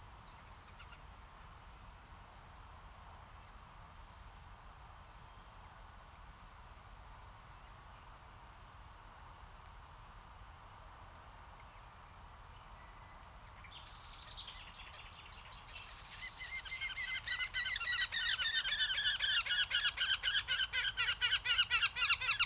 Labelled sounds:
Horned Grebe (Podiceps auritus)